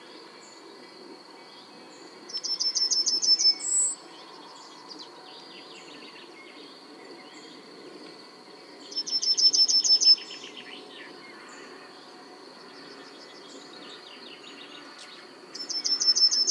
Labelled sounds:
Yellowhammer (Emberiza citrinella)
- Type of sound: song